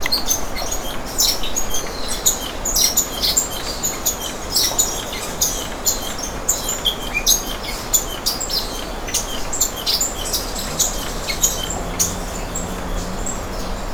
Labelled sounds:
Wedge-tailed Sabrewing (Pampa pampa)
- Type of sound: song
- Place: Xilitla, Xilitla, San Luis Potosí, Mexico
- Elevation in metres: 600
- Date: 2019-10-16 09:00